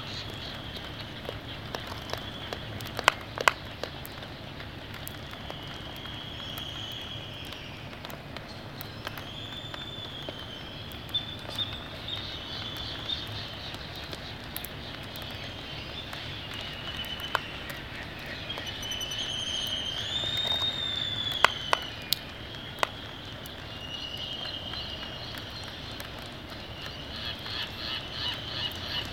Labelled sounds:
Laysan Albatross (Phoebastria immutabilis)